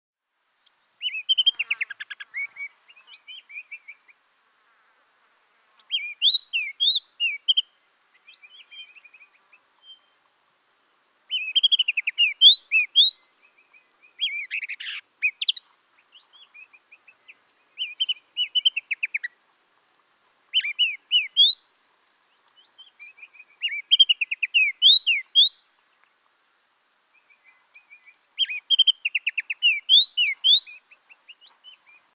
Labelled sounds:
Chestnut-vented Warbler (Curruca subcoerulea)
- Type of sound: song
- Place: Namibgrens area, Namibia
- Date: 2016-11-06 11:00